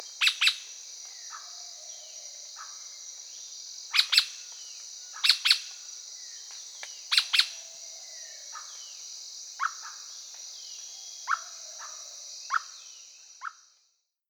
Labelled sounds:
Rusty-belted Tapaculo (Liosceles thoracicus)
- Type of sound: call
- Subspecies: dugandi
- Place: Reserva Natural Palmarí, Rio Javarí, AM, Brazil
- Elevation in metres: 80
- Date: 2018-08-23 07:00